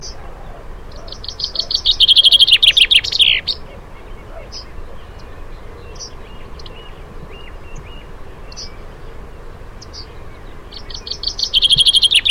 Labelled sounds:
Common Chaffinch (Fringilla coelebs)
- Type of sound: song
- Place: Pyrénées National Park (near Arbéost), Hautes-Pyrénées, Midi-Pyrénées, France
- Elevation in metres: 1400
- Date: 2019-03-28 08:00